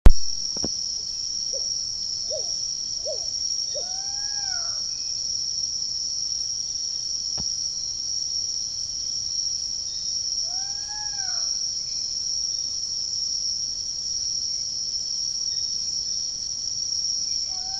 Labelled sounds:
Mottled Owl (Strix virgata)
- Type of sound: song
- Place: Monumento Natural Cerro Maria Lionza, Yaracuy, Venezuela
- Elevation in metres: 700
- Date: 2017-07-04 21:16
- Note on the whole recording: Después de playback respondieron ambas especies, selva húmeda, época de lluvia, noche de cuarto creciente-luna llena, sin precipitación ni brisa, la grabación no fue modificada